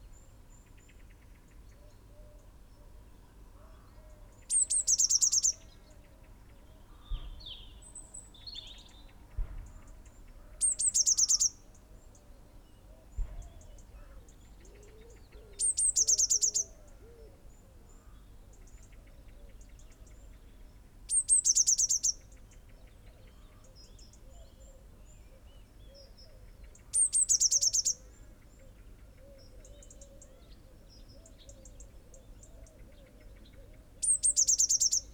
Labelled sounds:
Eurasian Blue Tit (Cyanistes caeruleus)